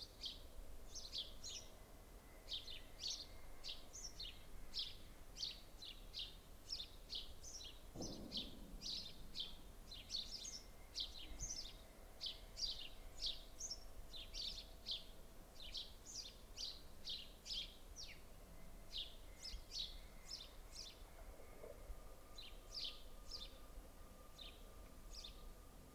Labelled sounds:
House Sparrow (Passer domesticus)